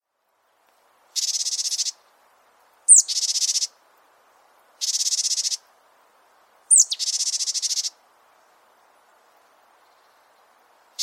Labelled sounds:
Japanese Tit (Parus minor)
- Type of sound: Scold
- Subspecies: minor
- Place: West Daejeon, South Korea
- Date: 2011-12-30 10:37